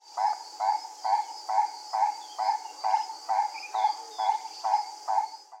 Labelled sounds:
Purple-crested Turaco (Gallirex porphyreolophus)
- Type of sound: call
- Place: uMhlathuze Local Municipality (near Richards Bay), (South) Uthungulu DC, KwaZulu-Natal, South Africa
- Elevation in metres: 40
- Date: 2021-02-06 04:30
- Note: Calling from thick coastal bush at edge of town